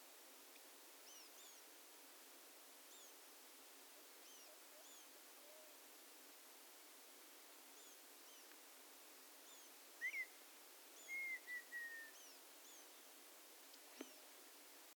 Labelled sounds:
Red-winged Tinamou (Rhynchotus rufescens)
- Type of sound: song